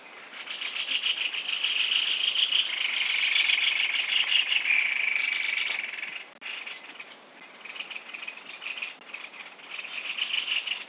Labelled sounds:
White-bibbed Babbler (Stachyris thoracica)
- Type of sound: alarm call
- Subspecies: orientalis
- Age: adult
- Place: Pronojiwo, Kabupaten Lumajang, Jawa Timur, Indonesia
- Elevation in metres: 850
- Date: 2020-01-08 10:30
- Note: Amplified. Alarm call from a pair